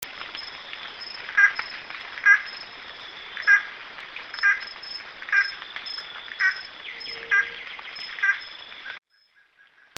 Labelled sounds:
Rio de Janeiro Antbird (Cercomacra brasiliana)
- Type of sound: song
- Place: Mata em proximidade com o Rio Mucuri - Carlos Chagas (MG), Brazil
- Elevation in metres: 224
- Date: 2010-12-16 7:20